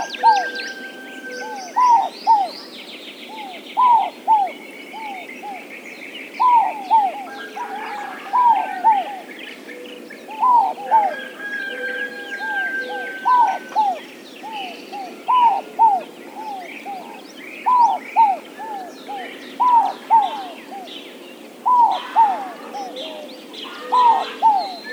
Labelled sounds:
Inca Dove (Columbina inca)